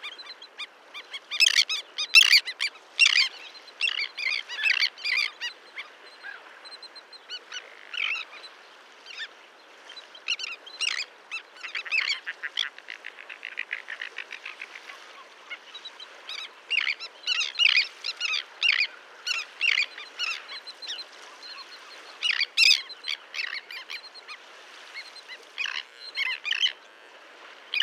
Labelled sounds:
Royal Tern (Thalasseus maximus)